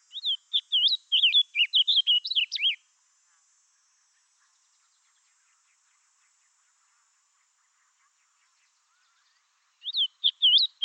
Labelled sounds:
Grey-crowned Yellowthroat (Geothlypis poliocephala)
- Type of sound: song